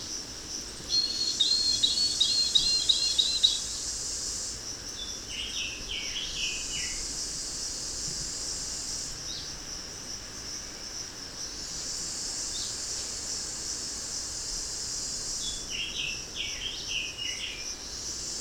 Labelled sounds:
Northern Beardless Tyrannulet (Camptostoma imberbe)
- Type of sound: song
- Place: Chemuyil predio el venado Tulum, Quintana Roo, Mexico
- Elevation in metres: 10
- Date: 2019-05-03 08:30
- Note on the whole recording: wildtronics mono amplified Tascam DR05 very weird song like bird with flu or who's know what but not a normal vocalization